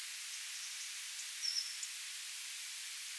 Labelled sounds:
Dunnock (Prunella modularis)
- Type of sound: nocturnal flight call
- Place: Bremerhaven, Bremen, Germany
- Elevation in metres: 10
- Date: 2020-09-23 06:00